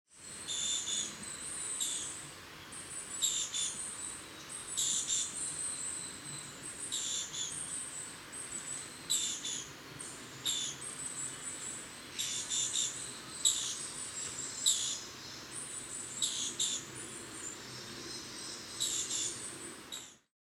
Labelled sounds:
Japanese Pygmy Woodpecker (Yungipicus kizuki)
- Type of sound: call
- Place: Mi-ike, Miyazaki Prefecture, Japan
- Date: 2015-05-23 16:00